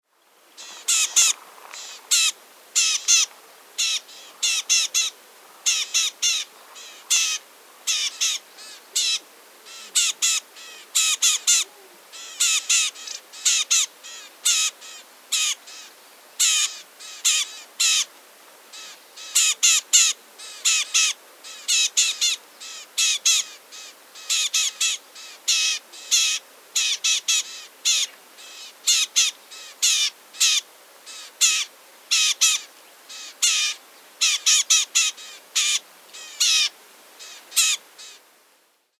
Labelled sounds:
Rattling Cisticola (Cisticola chiniana)
- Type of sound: alarm call
- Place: Bushwillow Estate, Vaalkop Dam Nature Reserve, near Beestekraal, North West, South Africa
- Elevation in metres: 1000
- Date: 2015-12-31 09:00